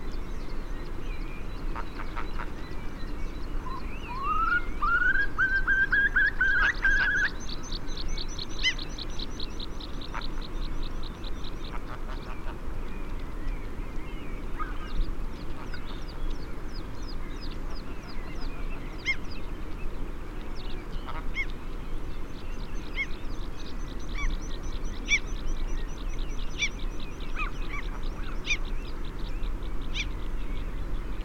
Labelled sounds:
Greylag Goose (Anser anser)